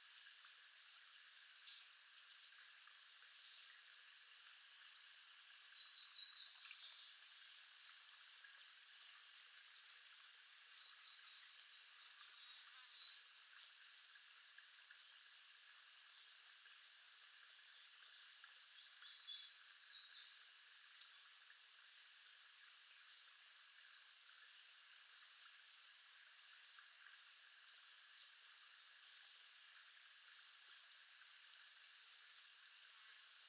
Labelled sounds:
American Yellow Warbler (Setophaga aestiva)
- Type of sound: song